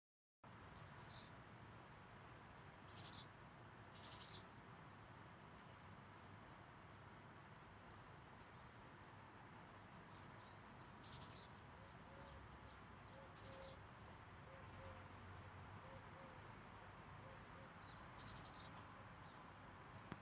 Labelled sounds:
Eurasian Blue Tit (Cyanistes caeruleus)
- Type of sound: call
- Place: Castel Focognano (Rassina), Provincia di Arezzo, Toscana, Italy
- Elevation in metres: 300
- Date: 2020-12-25 10:00